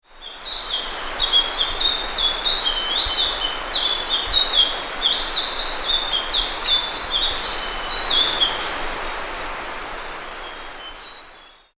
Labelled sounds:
Indigo Flycatcher (Eumyias indigo)
- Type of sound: song
- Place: Gunung Halimun National Park, Java, Indonesia
- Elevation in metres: 850